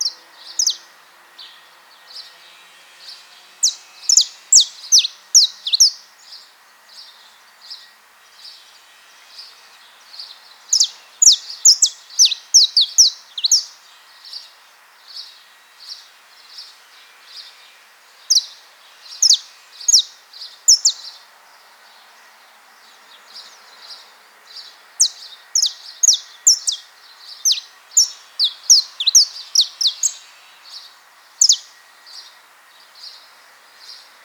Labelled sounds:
Saffron Finch (Sicalis flaveola)
- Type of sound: song